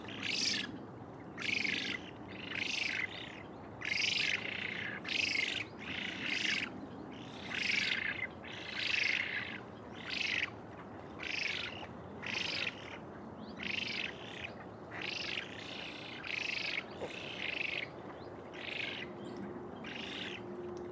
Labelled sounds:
Eurasian Spoonbill (Platalea leucorodia)
- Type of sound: begging call
- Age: juvenile
- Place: Marais d'Harchies (near Bernissart), Hainaut, Région Wallonne, Belgium
- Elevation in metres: 20
- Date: 2022-09-02 10:00